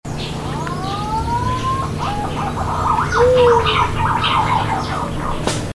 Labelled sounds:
Pink-necked Green Pigeon (Treron vernans)
- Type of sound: call
- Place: Pili, Camarines Sur Province, Luzon, Philippines
- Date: 2009-01-05
- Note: single call